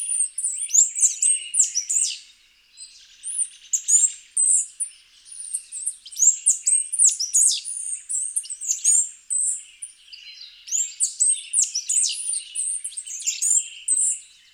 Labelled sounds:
Green-striped Brushfinch (Arremon virenticeps)
- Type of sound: song